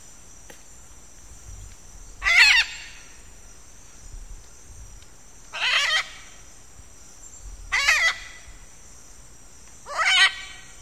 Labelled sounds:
Red-and-green Macaw (Ara chloropterus)
- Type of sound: call